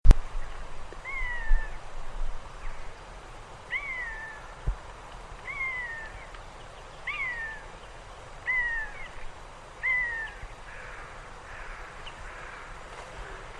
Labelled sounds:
Common Buzzard (Buteo buteo)
- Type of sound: flight call
- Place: Königstuhl Heidelberg, Germany
- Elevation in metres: 550
- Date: 2016-03-24 12:30